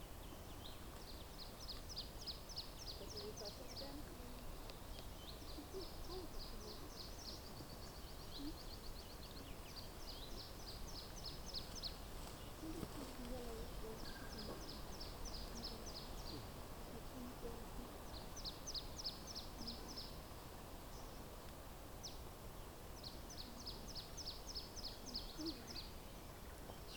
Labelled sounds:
Rufescent Prinia (Prinia rufescens)
- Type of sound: call
- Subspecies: objurgans
- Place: Chroab (near Tnaot Chum), Baray, Kampong Thom Province, Cambodia
- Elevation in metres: 10
- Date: 2023-02-22 07:00